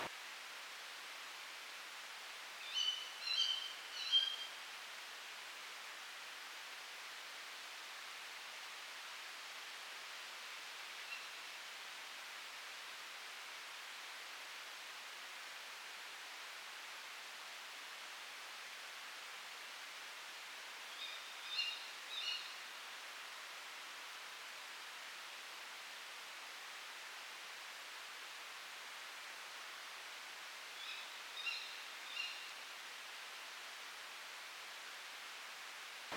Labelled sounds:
Tawny Owl (Strix aluco)
- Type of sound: call
- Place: Amber Valley (near Langley Mill), Derbyshire, England, United Kingdom
- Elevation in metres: 60
- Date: 2023-08-21 00:30